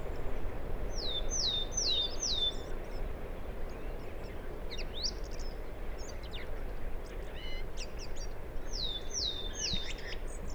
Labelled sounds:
Willow Tit (Poecile montanus)
- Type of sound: song